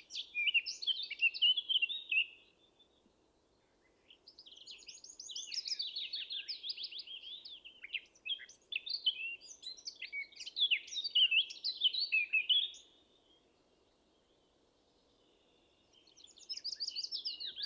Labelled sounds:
Eurasian Blackcap (Sylvia atricapilla)
- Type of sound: song